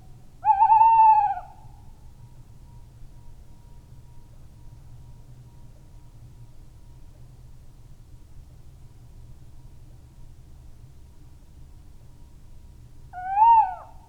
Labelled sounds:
Tawny Owl (Strix aluco)
- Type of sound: song